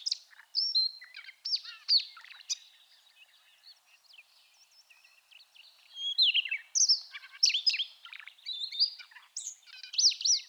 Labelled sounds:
Siberian Rubythroat (Calliope calliope)
- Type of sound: song